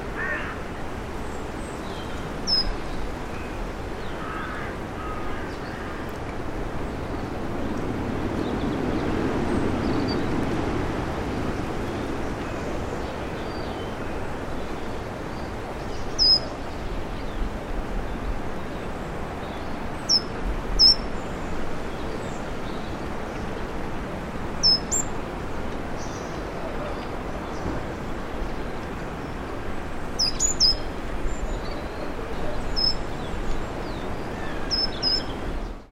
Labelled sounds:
Coal Tit (Periparus ater)
- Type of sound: call